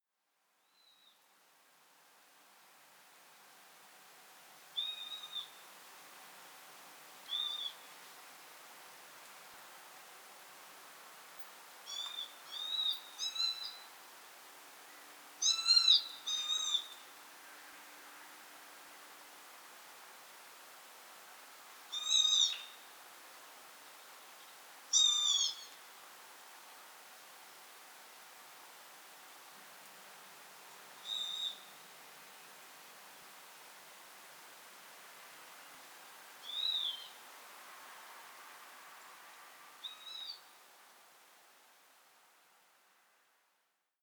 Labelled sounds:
Northern Lapwing (Vanellus vanellus)
- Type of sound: flight call, nocturnal flight call
- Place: Ida Gerhard, Netherlands
- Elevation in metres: 10
- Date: 2021-09-27 01:19